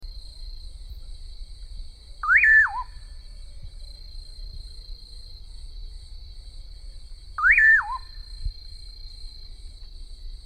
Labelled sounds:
Pauraque (Nyctidromus albicollis)
- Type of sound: song
- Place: Belo Oriente, Belo Oriente, Minas Gerais, Brazil
- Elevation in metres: 260
- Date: 2015-07-27 23:00
- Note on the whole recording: Canto onomatopeico "curiango"